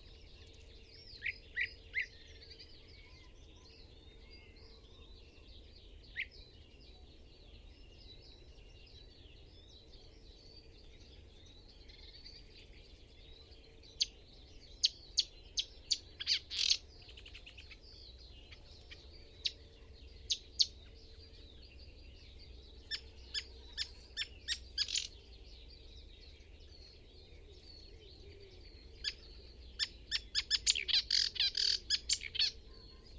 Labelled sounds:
Marsh Warbler (Acrocephalus palustris)
- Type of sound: song